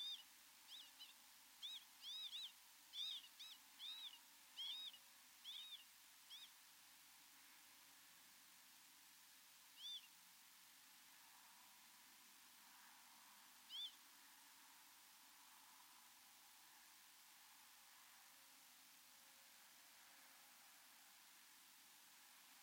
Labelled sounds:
Northern Lapwing (Vanellus vanellus)
- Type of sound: alarm call